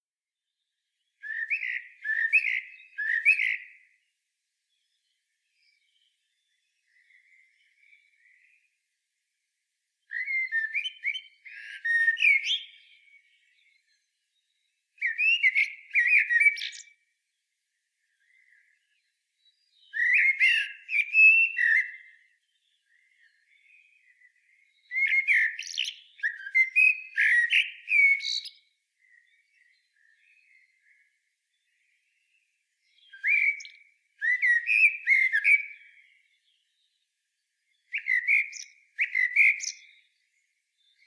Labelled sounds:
Common Blackbird (Turdus merula)
- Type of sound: song
- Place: Essen-Werden, Ruhrgebiet, Nordrhein-Westfalen, Germany
- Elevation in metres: 90
- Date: 2017-03-11 05:52